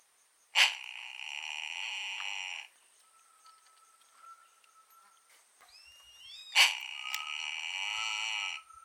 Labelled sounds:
Black-collared Hawk (Busarellus nigricollis)
- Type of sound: alarm call
- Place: Rio Claro Boat trip, Poconé, State of Mato Grosso, Brazil
- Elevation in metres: 120
- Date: 2019-10-01 17:00